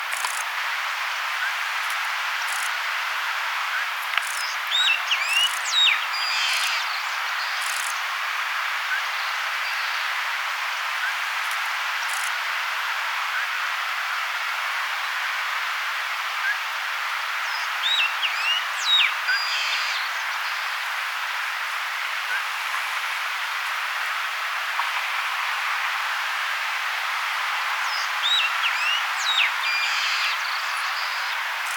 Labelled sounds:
Long-tailed Meadowlark (Leistes loyca)
- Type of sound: song
- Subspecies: loyca
- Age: adult
- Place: Tiltil, Chacabuco, Región Metropolitana, Chile
- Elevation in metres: 1400
- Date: 2023-11-09 09:30
- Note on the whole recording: Natural vocalizations from single individual